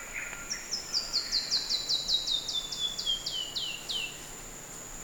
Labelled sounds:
White-breasted Nigrita (Nigrita fusconotus)
- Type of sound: song
- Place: Bughendera, Bundibugyo, Western Region, Uganda
- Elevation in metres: 700
- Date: 2018-07-23 00:00